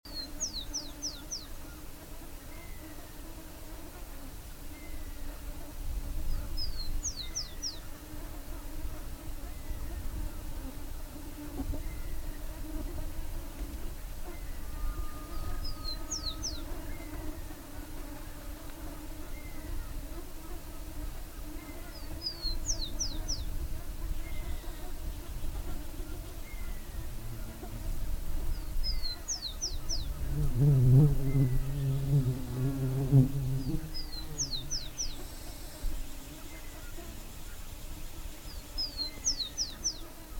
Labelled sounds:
Rufous-collared Sparrow (Zonotrichia capensis)
- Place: PNN Chiribiquete, sararamano, Colombia
- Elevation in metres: 350
- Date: 2000-01-04